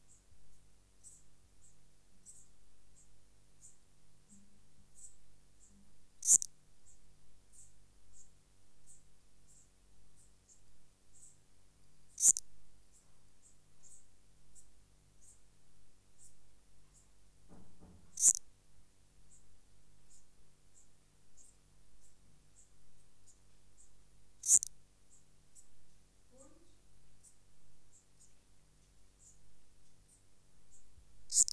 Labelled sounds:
Illyrican Walking Bush-cricket (Psorodonotus illyricus)
- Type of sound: ? calling song